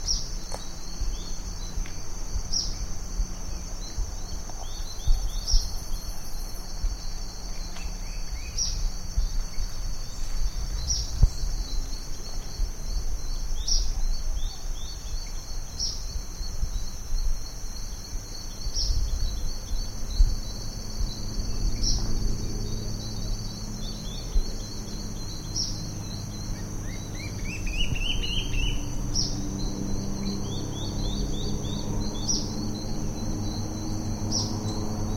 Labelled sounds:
Swallow-tailed Kite (Elanoides forficatus)
- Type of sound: calls-contact notes-song